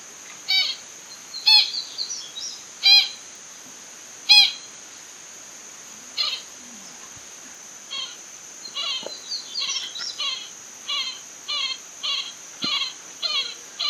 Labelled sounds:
Least Grebe (Tachybaptus dominicus)
- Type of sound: call
- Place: Santa Rita do Novo Destino, Goiás, Chácara Jayrson, Brazil
- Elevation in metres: 500
- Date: 2020-01-23 9:03